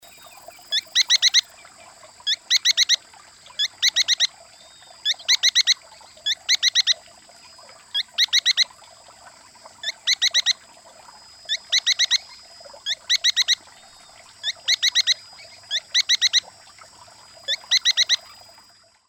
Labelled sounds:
Spix's Spinetail (Synallaxis spixi)
- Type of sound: Song
- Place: Tiradentes. Serra de São José, Brazil
- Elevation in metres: 1050
- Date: 2001-03-16 07:58
- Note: Cerrado. Natural song of bird in bracken by stream